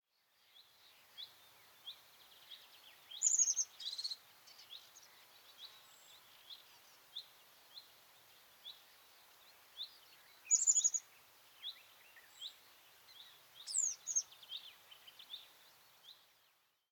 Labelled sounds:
European Crested Tit (Lophophanes cristatus)
- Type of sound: call
- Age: adult
- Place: Skåraviken, Nyköping Municipality, Södermanlands län, Sweden
- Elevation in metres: 20
- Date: 2022-06-07
- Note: Grabado en un bosquete situado en una zona abierta cerca de una gran laguna